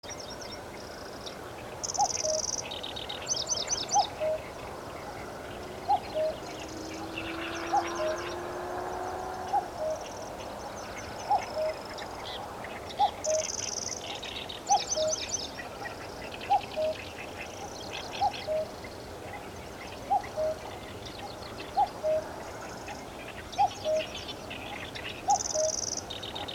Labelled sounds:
Pallas's Grasshopper Warbler (Helopsaltes certhiola)
- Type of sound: song
- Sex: male
- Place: Sibirtsevo, Chernigovskiy rayon, Primorskiy kray, Russian Federation
- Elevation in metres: 70
- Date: 2015-05-24 05:00